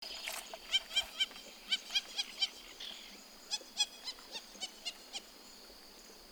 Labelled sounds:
Wattled Jacana (Jacana jacana)
- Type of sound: call
- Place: Eunápolis, Bahia, Brazil
- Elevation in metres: 200
- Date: 2013-08-17 06:30